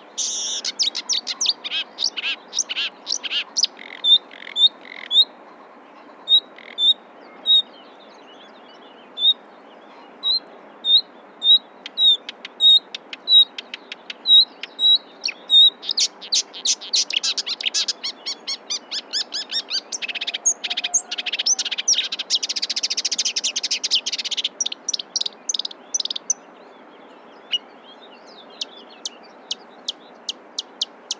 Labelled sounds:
Marsh Warbler (Acrocephalus palustris)
- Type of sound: song